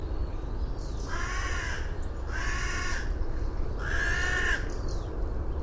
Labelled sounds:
Carrion Crow (Corvus corone)
- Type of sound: call
- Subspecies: corone
- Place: F44 - LA-CHAPELLE-SUR-ERDRE, La Grimaudiere, France
- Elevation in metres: 10
- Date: 2016-01-04 09:00